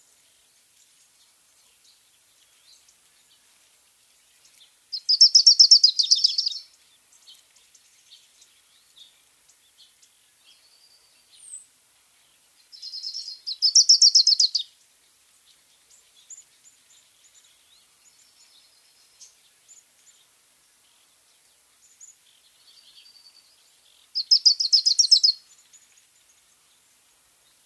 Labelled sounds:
Orange-crowned Warbler (Leiothlypis celata)